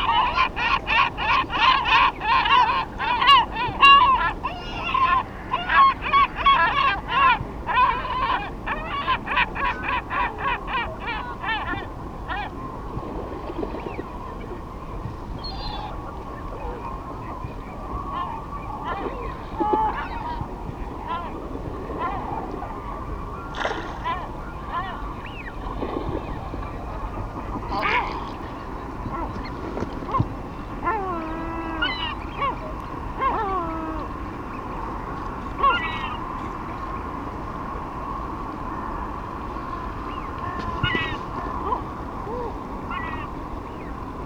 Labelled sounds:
Yellow-legged Gull (Larus michahellis)